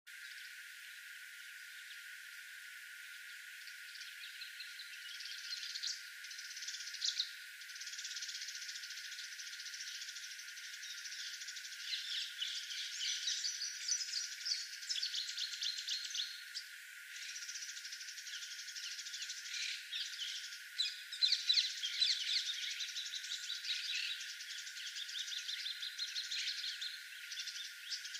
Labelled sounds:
Cetti's Warbler (Cettia cetti)
- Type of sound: alarm call, song
- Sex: male
- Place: parque del alamillo, sevilla, andalucía, Spain
- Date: 2015-10-06
- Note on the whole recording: Alarma, no sabemos por qué razón, y canto excitado de otro macho. En este parque se ha aprovechado el curso del cercano río Guadalquivir para hacer dos lagunas con su vegetación acuática y además se utiliza casi exclusivamente vegetación autóptona. Por este motivo y por la cercanía al curso fluvial la diversidad de aves es grande